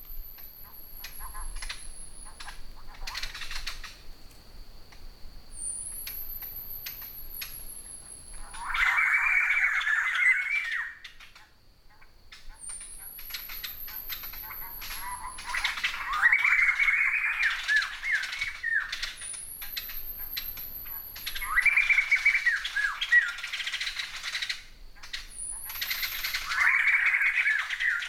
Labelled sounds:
Rufous-cheeked Laughingthrush (Garrulax castanotis)
- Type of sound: call